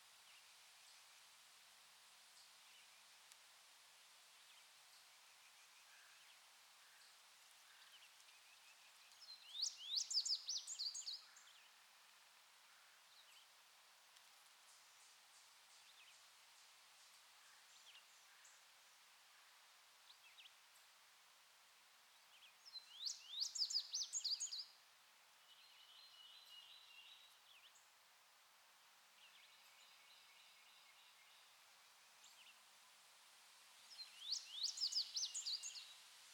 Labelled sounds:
Indigo Bunting (Passerina cyanea)
- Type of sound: song